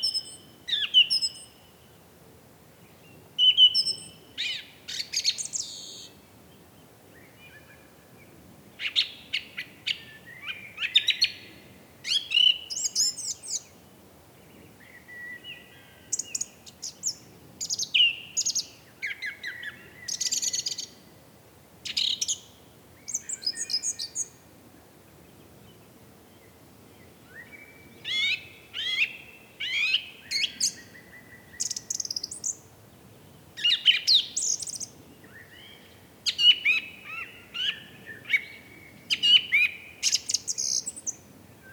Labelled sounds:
Song Thrush (Turdus philomelos)
- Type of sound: song